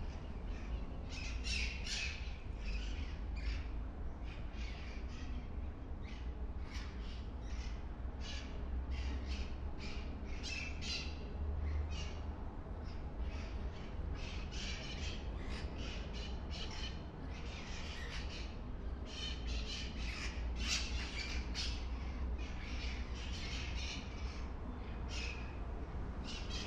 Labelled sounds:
Mitred Parakeet (Psittacara mitratus)
- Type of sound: call